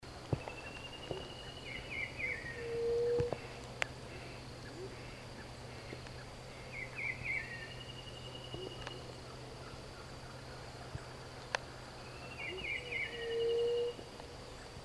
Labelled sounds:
Rufous-browed Peppershrike (Cyclarhis gujanensis)
- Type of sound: song
- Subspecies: gujanensis
- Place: Parauapebas, Para, Brazil
- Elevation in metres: 550
- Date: 2011-08-25 10:00